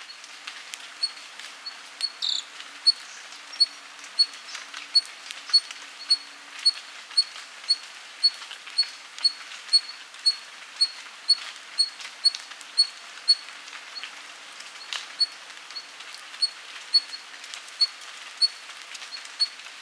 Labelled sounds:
Little Pied Flycatcher (Ficedula westermanni)
- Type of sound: call